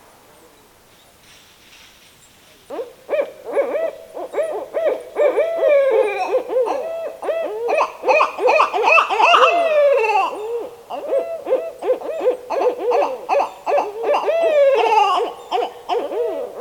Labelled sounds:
Barred Owl (Strix varia)
- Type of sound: call, duet
- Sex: female, male
- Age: adult
- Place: Dunbar (near Pembine), Marinette County, Wisconsin, United States
- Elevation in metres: 300
- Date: 2021-10-17 19:52
- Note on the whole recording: Mated pair of BDOW adults caterwauling with each other in canopy of autumn oaks at 10 meters height, 20 meters from adjacent lake. Pair responded to distant gunshots by caterwauling. Same individuals as reported in XC684119. Habitat of mixed taller coniferous and taller deciduous trees, some sumac, red oak, ornamental spruce and arborvitae surrounding a cabin. Shallow lake of 171 acres, max. depth of 9 feet. Clear weather, 40 F. A very distant BDOW individual inspection (one note) calling repeatedly but not on this recording. Equipment: Sony ICD-AX412 with MOVO VXR 10 microphone